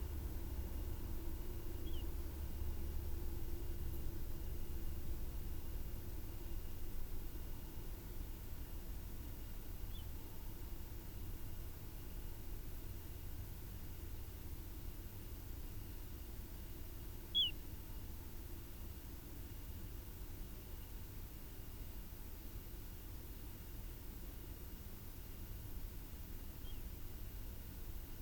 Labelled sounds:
Little Ringed Plover (Charadrius dubius)
- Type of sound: nocturnal flight call
- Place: Elorrio, Bizkaia., Spain
- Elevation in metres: 240
- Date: 2023-08-10 4:58
- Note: Unedited recording